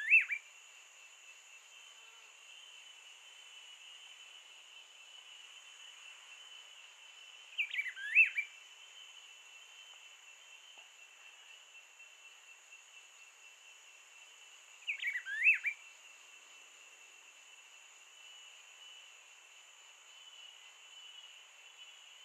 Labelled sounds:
Rufous-browed Peppershrike (Cyclarhis gujanensis)
- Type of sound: song